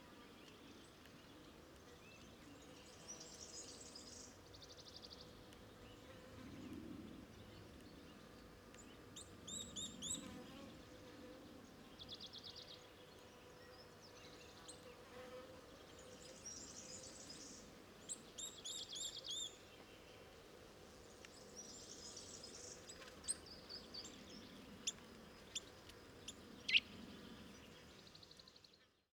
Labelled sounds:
Eurasian Nuthatch (Sitta europaea)
- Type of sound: call